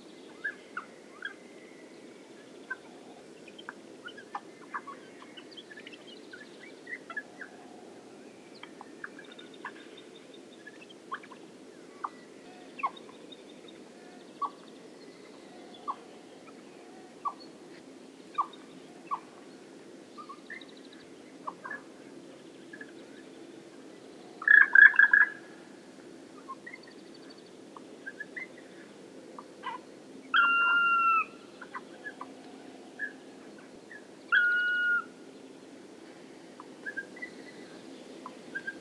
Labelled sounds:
Black Woodpecker (Dryocopus martius)